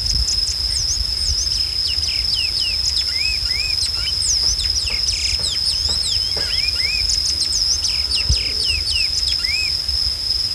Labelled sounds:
Black-billed Seed Finch (Sporophila atrirostris)